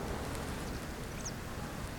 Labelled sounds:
Western Yellow Wagtail (Motacilla flava)
- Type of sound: call
- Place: Barleycove, County Cork, Ireland
- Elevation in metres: 0
- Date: 2023-10-06 18:00